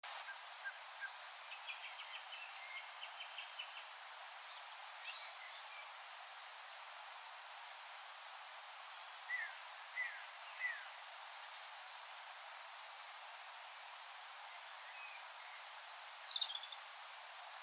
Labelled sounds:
Song Thrush (Turdus philomelos)
- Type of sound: song
- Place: augsburg-siebentischwald-ehem. behringer hof, Germany
- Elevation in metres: 500
- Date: 2017-03-29 19:30
- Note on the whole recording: in mixed forest ...sound was trapped -habi: WESTatBUAbush .... -"often heard in the evening"..-{it is usual type of Song thrush song}